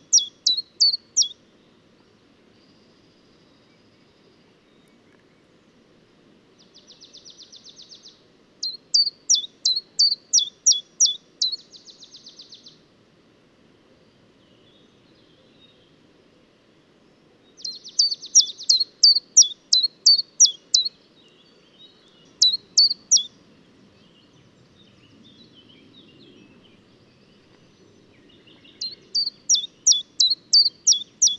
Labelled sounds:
Common Chiffchaff (Phylloscopus collybita)
- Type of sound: song